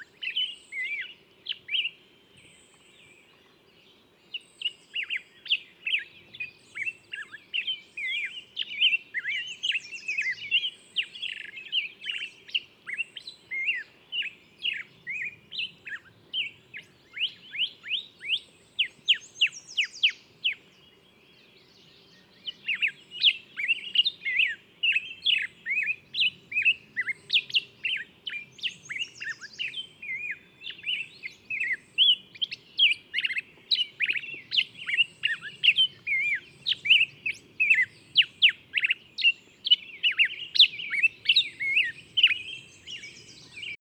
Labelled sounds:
Black-headed Grosbeak (Pheucticus melanocephalus)
- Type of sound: song